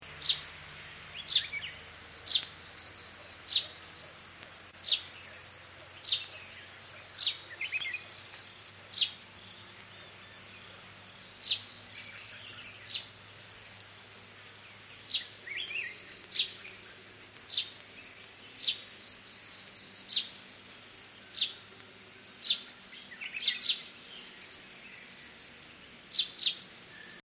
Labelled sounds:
Plain-backed Sparrow (Passer flaveolus)
- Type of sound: call
- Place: Khao Yai National Park, Nakhon Ratchasima, Thailand
- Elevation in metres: 780
- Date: 2002-04-20
- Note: In crub near the old restaurant